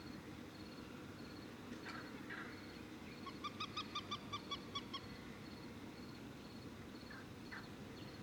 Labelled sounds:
Common Moorhen (Gallinula chloropus)
- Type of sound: nocturnal flight call
- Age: adult
- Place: Baix Camp (near Riudecols), Tarragona, Catalunya, Spain
- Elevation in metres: 320
- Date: 2020-04-17 04:30